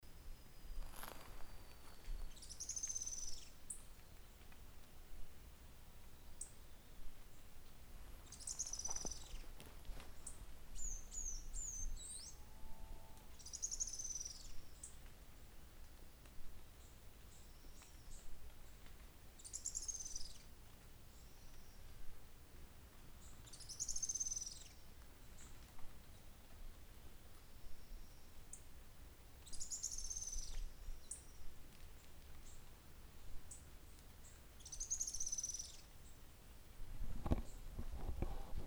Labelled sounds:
Olive Spinetail (Cranioleuca obsoleta)
- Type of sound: song
- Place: Prefectura de Garabí, Corrientes, Argentina
- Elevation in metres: 80
- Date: 2011-07-22